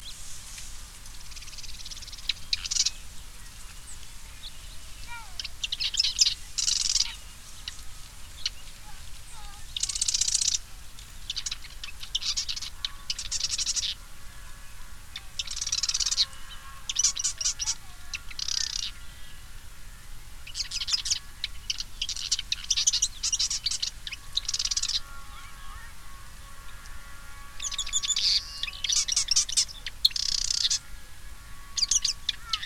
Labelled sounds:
Grass Wren (Cistothorus platensis)
- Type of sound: song
- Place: Almoloya marshes, México, Mexico
- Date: 2003-04-18 13:00
- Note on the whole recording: ID certainty 100%. (Archiv. tape 169 side B track 2 seq. A)